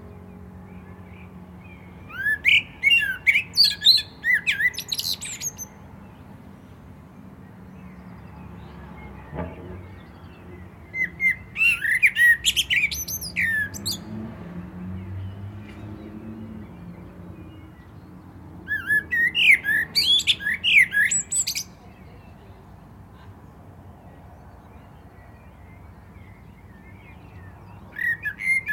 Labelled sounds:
Common Blackbird (Turdus merula)
- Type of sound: song